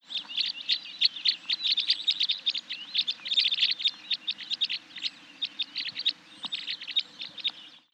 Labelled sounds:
Red Crossbill (Loxia curvirostra)
- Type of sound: flight call
- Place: Gransjön, Vilhelmina Municipality, Västerbotten County, Sweden
- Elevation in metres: 550
- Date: 2022-06-08 05:00